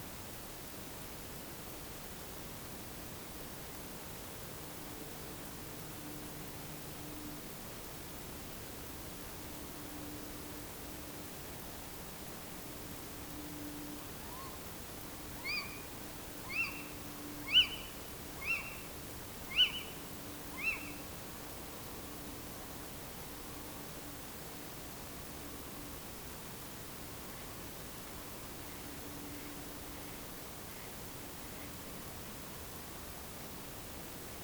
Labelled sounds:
Little Owl (Athene noctua)